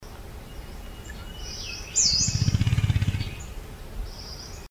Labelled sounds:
Reeves's Pheasant (Syrmaticus reevesii)
- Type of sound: wing whirring
- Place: Dongzhai Nature Reserve, Henan Province, China
- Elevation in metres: 175
- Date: 2011-04-23 05:52